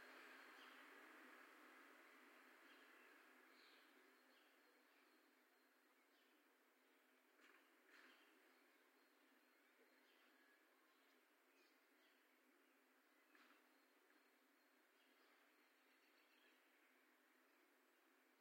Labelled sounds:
Common Blackbird (Turdus merula)